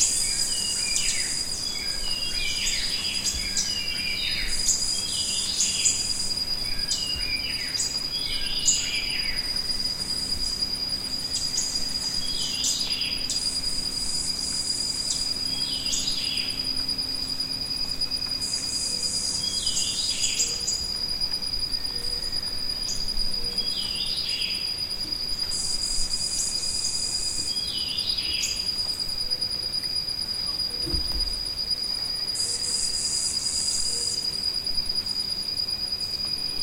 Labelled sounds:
Speckle-breasted Wren (Pheugopedius sclateri)